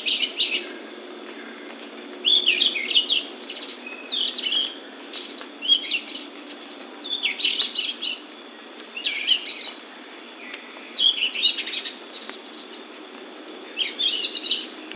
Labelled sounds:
Green-backed Flycatcher (Ficedula elisae)
- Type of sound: song